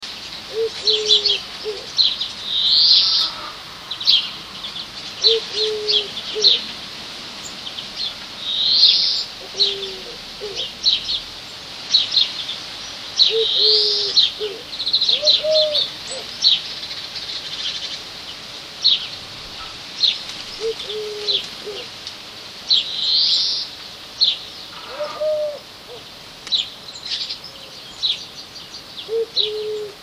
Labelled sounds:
Eurasian Collared Dove (Streptopelia decaocto)
- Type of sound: Chorus of several small non-identified passerines, call
- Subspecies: decaocto
- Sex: female, male
- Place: Parentis-en-Born, Landes forest, Aquitaine, France
- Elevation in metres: 40
- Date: 2013-04-14 13:00
- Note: Not modified recording. Both pair members are calling in the hedgerow of Cherry-laurel. Male's voice is slightly louder than that of female. They are calling all day long around potential nests-sites in our garden. They are in courtship period, feeding together, sitting together, and copulations occur regularly